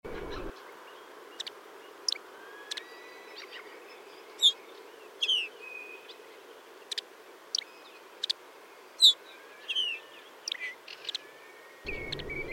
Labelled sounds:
Lapland Longspur (Calcarius lapponicus)
- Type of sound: call, flight call
- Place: Lierne, Trøndelag, Norway
- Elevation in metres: 340
- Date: 2020-05-20 18:30